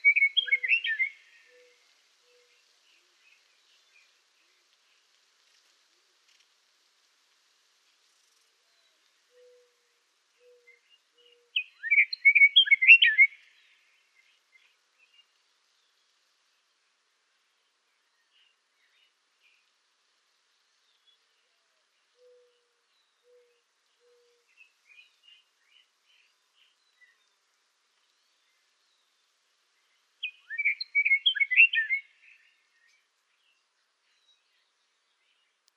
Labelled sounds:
Scott's Oriole (Icterus parisorum)
- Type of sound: song